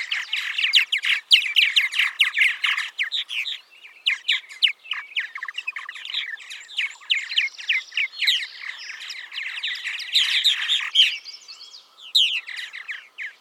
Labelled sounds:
Purple Martin (Progne subis)